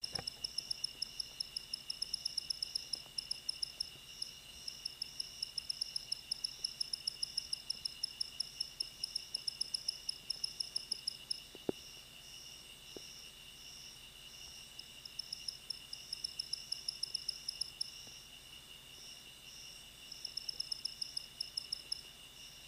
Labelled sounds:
Standard-winged Nightjar (Caprimulgus longipennis)
- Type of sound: song
- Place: Valley NE of Coyah, Guinea
- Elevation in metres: 110
- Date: 2022-03-05 20:00